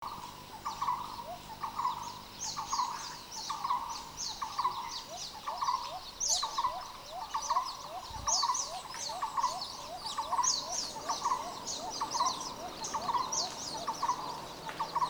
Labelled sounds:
Black-browed Barbet (Psilopogon oorti)
- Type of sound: song
- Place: Bukit Fraser, border of Pahang and Selangor, Malaysia
- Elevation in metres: 1250
- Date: 2009-09-25 15:30